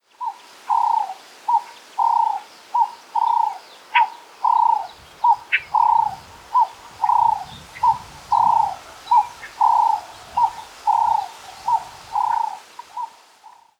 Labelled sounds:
Ring-necked Dove (Streptopelia capicola)
- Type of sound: call
- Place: JB Marks Local Municipality (near Potchefstroom), Southern DC, North West, South Africa
- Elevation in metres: 1300
- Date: 2019-08-10 16:00
- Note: Calling from vegetation along Mooiriver. Wind noise reduced